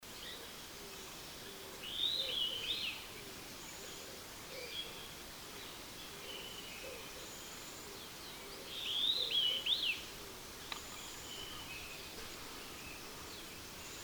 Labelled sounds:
Rufous-chinned Laughingthrush (Ianthocincla rufogularis)
- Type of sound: song
- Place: Sattal, Nainital, Uttarakhand, India
- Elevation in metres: 1400
- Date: 2015-05-09 06:30